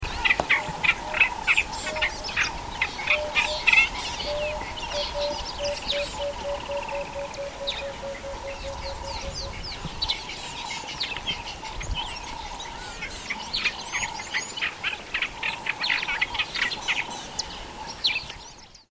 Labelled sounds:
Olive-tree Warbler (Hippolais olivetorum)
- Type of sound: song
- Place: Kruger National Park, Mopani, Limpopo, South Africa
- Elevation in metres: 240
- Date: 2013-03-05 12:30
- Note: Recording cut, amplified and then added high pass filter. Bird foraging in thorn-veld scrub and meanwhile singing softly. Recorded from only a few meters away